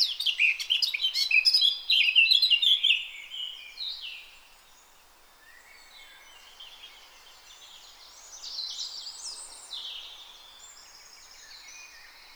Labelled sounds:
Eurasian Blackcap (Sylvia atricapilla)
- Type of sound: song